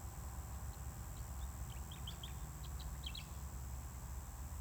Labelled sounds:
Striated Grassbird (Megalurus palustris)
- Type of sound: song
- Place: Xima Lake, Puer, Yunnan, China
- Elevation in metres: 1300
- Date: 2023-12-15 12:00